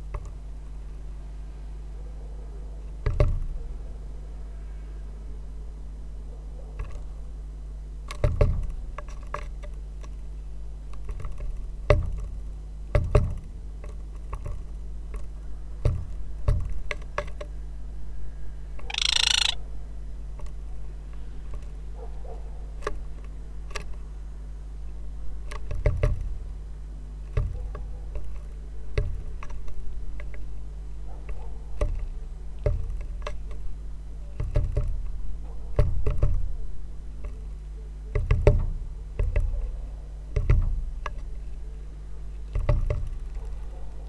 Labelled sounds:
Great Spotted Woodpecker (Dendrocopos major)
- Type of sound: alarm call